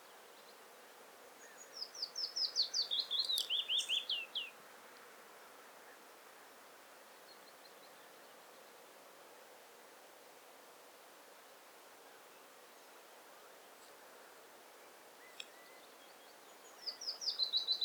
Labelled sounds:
Willow Warbler (Phylloscopus trochilus)
- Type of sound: song